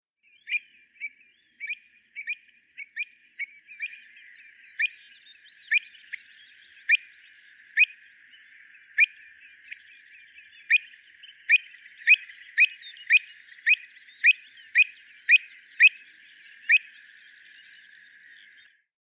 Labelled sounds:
Pied Avocet (Recurvirostra avosetta)
- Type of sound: call
- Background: Fitis)
- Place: Smientenplas, Kallo, Oost-Vlaanderen, Belgium
- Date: 2007-04-28 07:05